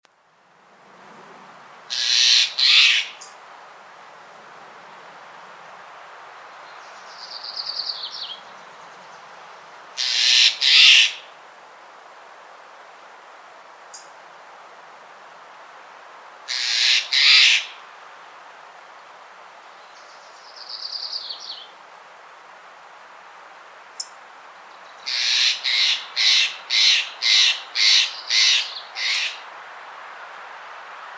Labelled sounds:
Steller's Jay (Cyanocitta stelleri)
- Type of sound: call
- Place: Reehers Camp, Timber, Washington County, Oregon, United States
- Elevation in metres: 340
- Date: 2018-07-01 13:34